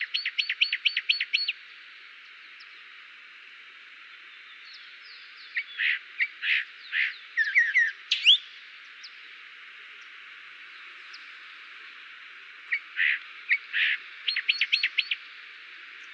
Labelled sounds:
Patagonian Mockingbird (Mimus patagonicus)